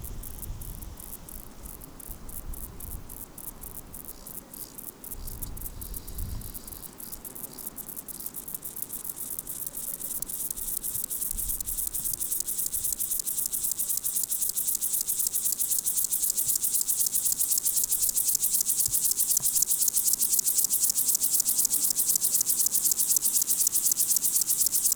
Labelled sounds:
Chorthippus apricarius
- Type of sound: courtship song